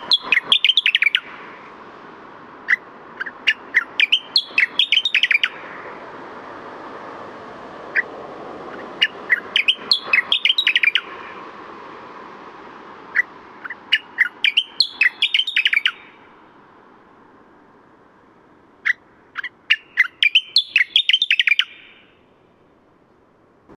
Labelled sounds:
Gray's Grasshopper Warbler (Helopsaltes fasciolatus)
- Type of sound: song